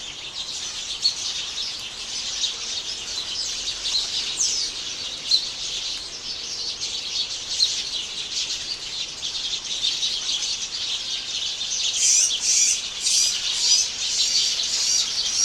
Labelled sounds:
House Sparrow (Passer domesticus)
- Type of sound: call